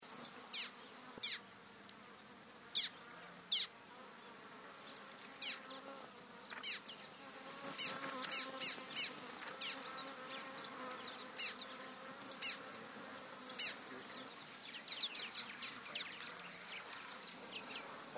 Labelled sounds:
Common Waxbill (Estrilda astrild)
- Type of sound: call
- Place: Suikerbosrand Nature Reserve, Gauteng, South Africa
- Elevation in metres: 1600
- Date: 2017-10-01 11:30